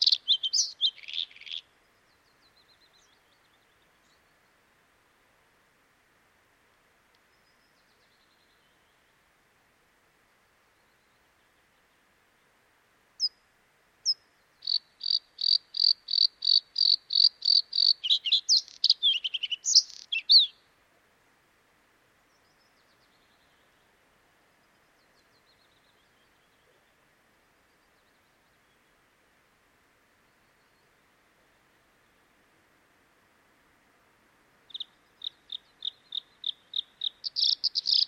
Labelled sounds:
Bluethroat (Luscinia svecica)